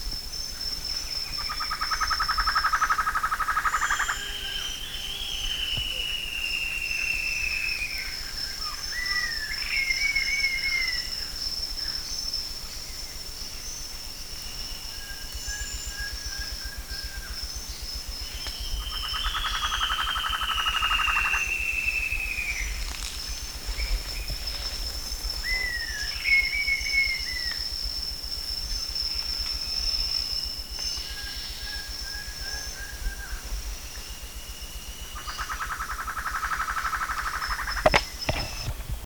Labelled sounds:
Amazonian Antshrike (Thamnophilus amazonicus)
- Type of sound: song